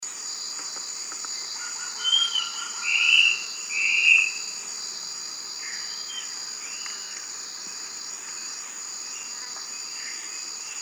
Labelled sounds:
Black-spotted Bare-eye (Phlegopsis nigromaculata)
- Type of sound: song
- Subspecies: nigromaculata
- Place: Reserva Extrativista Alto Juruá. Foz do Breu, Brazil
- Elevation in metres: 230
- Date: 1999-09-11 11:20